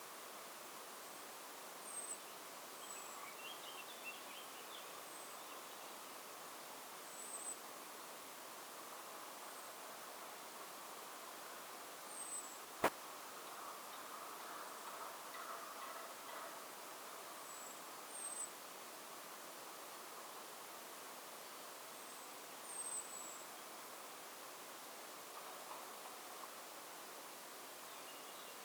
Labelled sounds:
European Robin (Erithacus rubecula)
- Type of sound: call